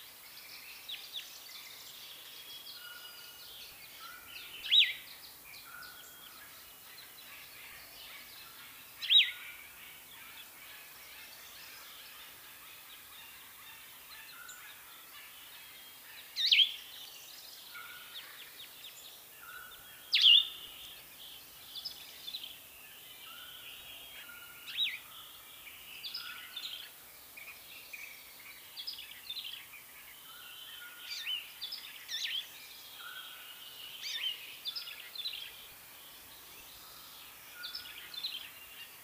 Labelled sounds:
Cassin's Vireo (Vireo cassinii)
- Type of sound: song